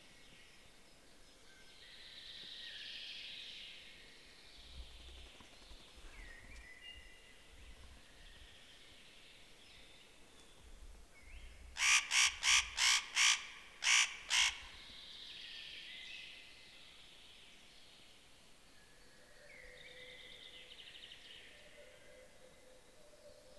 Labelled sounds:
Spotted Nutcracker (Nucifraga caryocatactes)